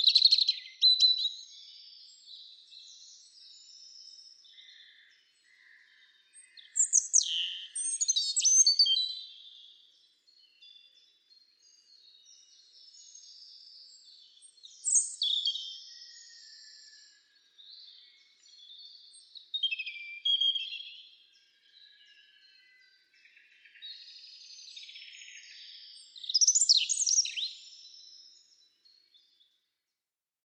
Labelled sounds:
European Robin (Erithacus rubecula)
- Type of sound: song